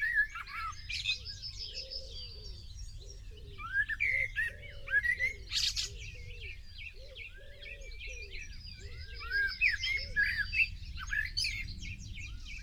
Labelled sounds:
European Goldfinch (Carduelis carduelis)
- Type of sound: song